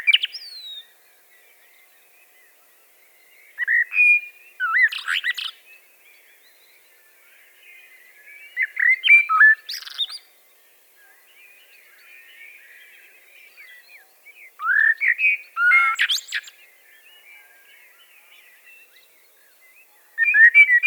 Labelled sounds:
Common Blackbird (Turdus merula)